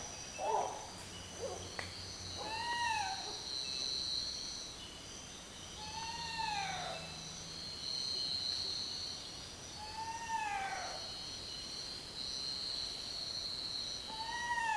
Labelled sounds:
Mottled Owl (Strix virgata)
- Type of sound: call, song
- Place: Finca Las Nubes, Alta Verapaz, Guatemala
- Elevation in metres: 900
- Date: 2017-05-13 04:00
- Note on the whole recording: Several individuals